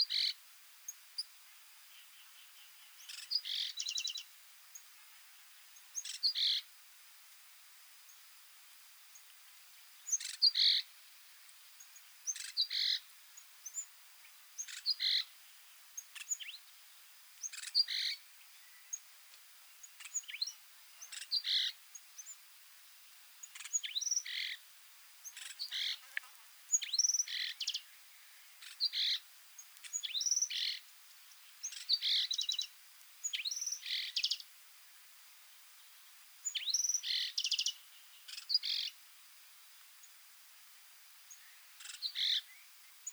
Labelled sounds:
Black-throated Sparrow (Amphispiza bilineata)
- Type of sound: song